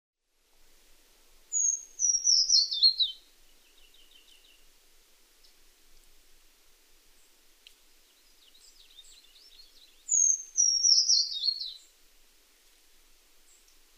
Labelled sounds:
Brown Creeper (Certhia americana)
- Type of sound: song
- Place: Chiabal, Huehuetenango, Guatemala
- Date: 2024-02-16 08:00